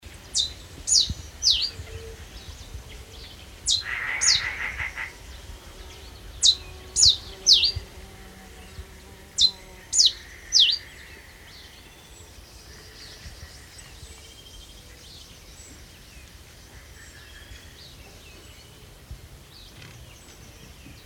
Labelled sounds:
Santa Marta Brushfinch (Atlapetes melanocephalus)
- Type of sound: song
- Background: Geotrygon linearis (song)
- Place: Magdalena: San Lorenzo ridge, Sierra Nevada de Santa Marta, Colombia
- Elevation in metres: 1950
- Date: 2007-02-11 06:10
- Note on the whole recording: Humid forest. Krabbe (2008) cut 3. Tape reference: A 146-151, -171